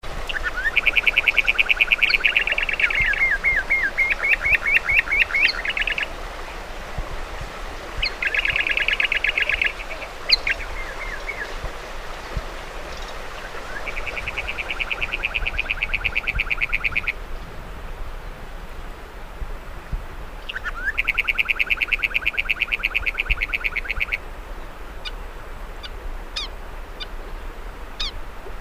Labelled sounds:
Madagascar Swamp Warbler (Acrocephalus newtoni)
- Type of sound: song
- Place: Eulophiella, Madagascar
- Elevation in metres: 950
- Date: 2022-09-16 12:49
- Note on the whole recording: Interesting chirpy calls from 25s to 50s, interspersed with bursts of sing. Perhaps the female calling, accompanying the singing male